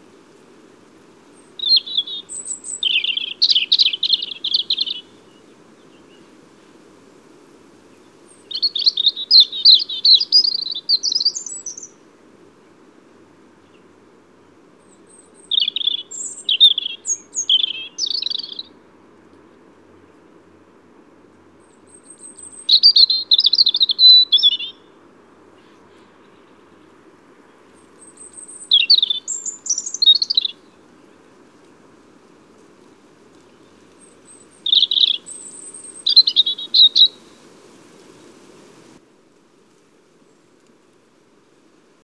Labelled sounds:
European Robin (Erithacus rubecula)
- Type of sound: song